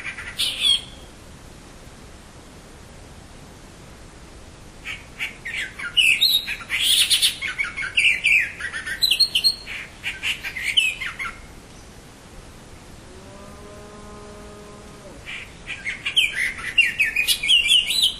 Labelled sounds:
Saipan Reed Warbler (Acrocephalus hiwae)
- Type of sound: song